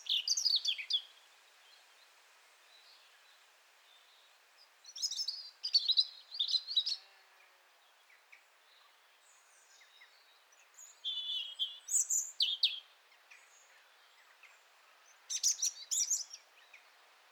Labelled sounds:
European Robin (Erithacus rubecula)
- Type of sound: song